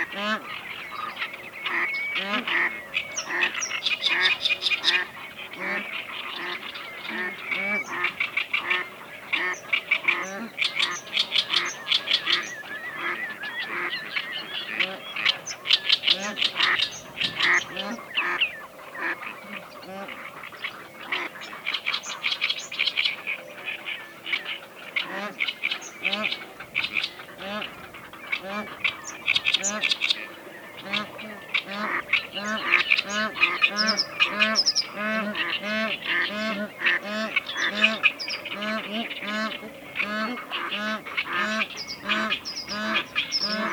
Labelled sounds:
Oriental Reed Warbler (Acrocephalus orientalis)
- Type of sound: song